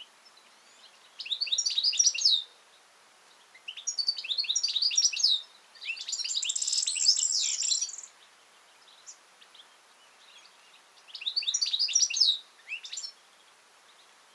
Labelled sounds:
European Goldfinch (Carduelis carduelis)